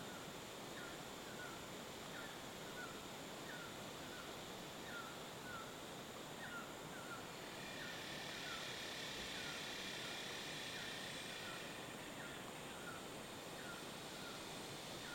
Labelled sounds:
Yellow-throated Toucan (Ramphastos ambiguus)
- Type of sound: song